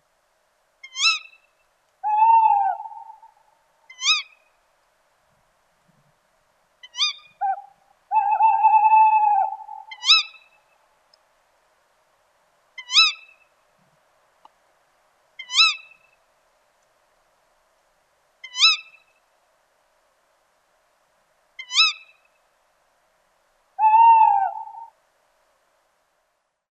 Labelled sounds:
Tawny Owl (Strix aluco)